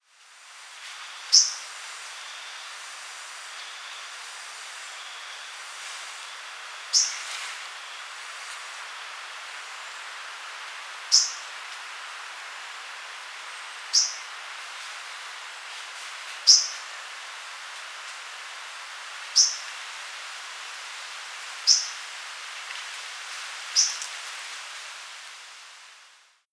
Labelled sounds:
Sulawesi Bush Warbler (Locustella castanea)
- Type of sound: call
- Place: Gunung Mahawu, Minahasa, North Sulawesi, Indonesia
- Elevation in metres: 1300
- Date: 2023-07-30 13:52